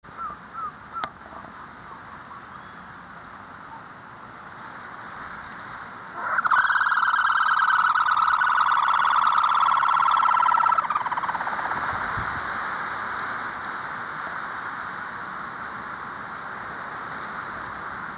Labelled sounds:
Red-and-white Crake (Laterallus leucopyrrhus)
- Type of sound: call, duet, song
- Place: Banhado do Pontal da Barra - Pelotas, Rio Grande do Sul, Brazil
- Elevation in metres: 0
- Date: 2008-09-21 10:40